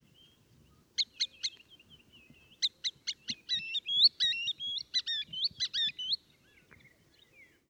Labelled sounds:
Green Sandpiper (Tringa ochropus)
- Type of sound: flight call, song
- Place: Grundträsket. Lycksele Municipality, Västerbottens län, Sweden
- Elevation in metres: 550
- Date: 2019-06-12 05:00